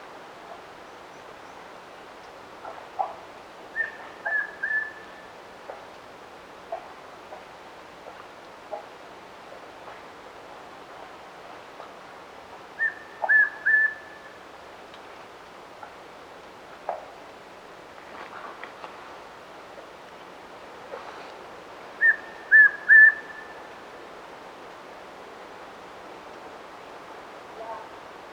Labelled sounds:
Tawny Antpitta (Grallaria quitensis)
- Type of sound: song
- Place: Finca La Judea, Vereda Pedregales Alto, Génova, Quindio, Colombia
- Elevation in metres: 3400
- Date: 2009-04-12 10:15